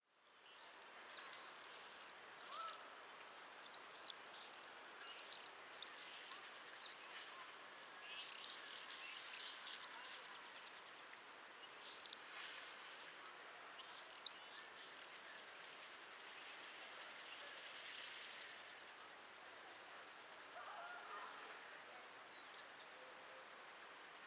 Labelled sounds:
Common Swift (Apus apus)
- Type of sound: flight call
- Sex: female, male
- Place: Tartu, Tartu City, Tartu maakond, Estonia
- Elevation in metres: 70
- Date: 2021-07-16 19:30